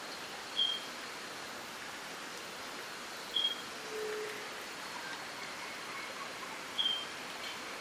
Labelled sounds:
Fiery-capped Manakin (Machaeropterus pyrocephalus)
- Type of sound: call
- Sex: male
- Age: adult
- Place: Taquaral de Goiás, Taquaral de Goiás, Goiás, Brazil
- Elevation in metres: 750
- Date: 2022-06-26 9:01